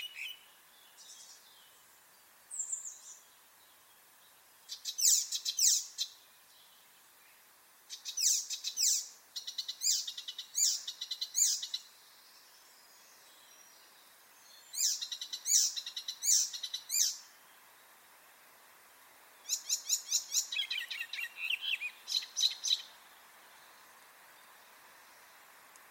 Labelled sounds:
Icterine Warbler (Hippolais icterina)
- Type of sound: song